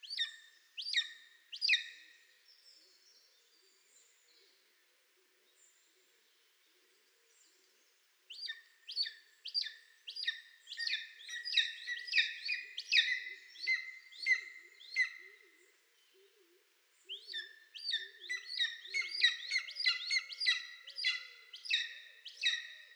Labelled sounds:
Golden Eagle (Aquila chrysaetos)
- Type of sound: begging call